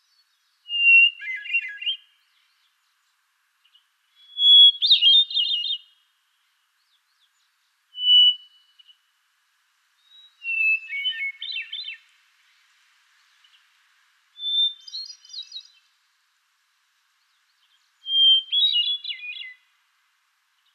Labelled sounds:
Hermit Thrush (Catharus guttatus)